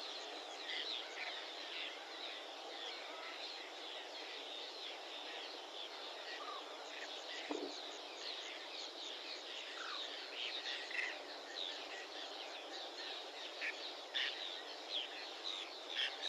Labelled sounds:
Whiskered Tern (Chlidonias hybrida)